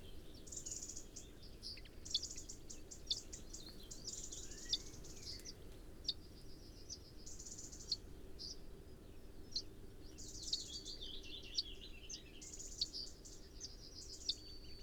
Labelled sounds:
Common Linnet (Linaria cannabina)
- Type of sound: call